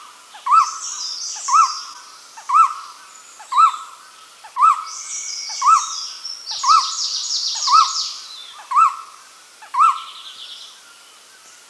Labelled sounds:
Golden-throated Barbet (Psilopogon franklinii)
- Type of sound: song
- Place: Ban Luang, Chom Thong District, Chiang Mai, Thailand
- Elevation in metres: 1600
- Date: 1986-01-28 08:40